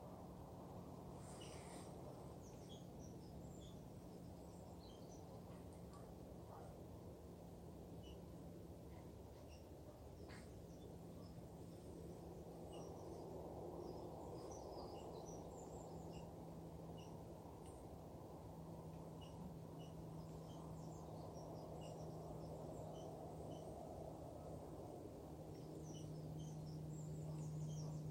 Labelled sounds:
Eurasian Wren (Troglodytes troglodytes)
- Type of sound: call